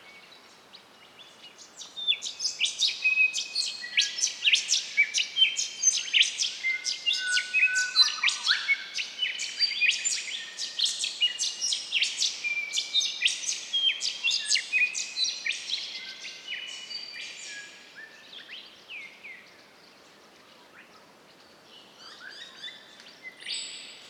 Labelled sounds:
Rufous Songlark (Cincloramphus mathewsi)